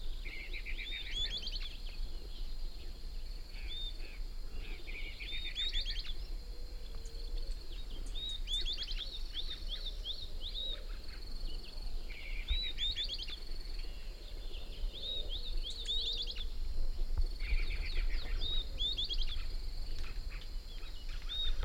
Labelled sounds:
Southern Beardless Tyrannulet (Camptostoma obsoletum)